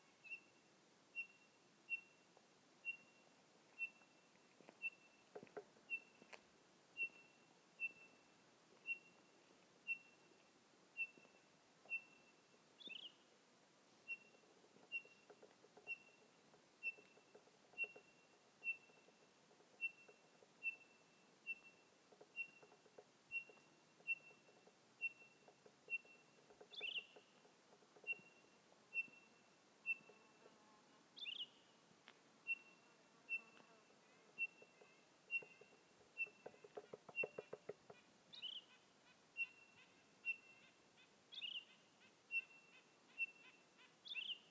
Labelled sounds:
Townsend's Solitaire (Myadestes townsendi)
- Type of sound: call